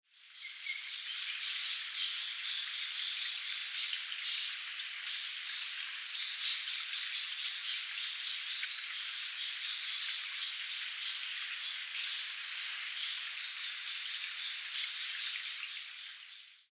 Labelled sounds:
White-crowned Forktail (Enicurus leschenaulti)
- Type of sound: call
- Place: Kalaw, Myanmar
- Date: 2006-12-24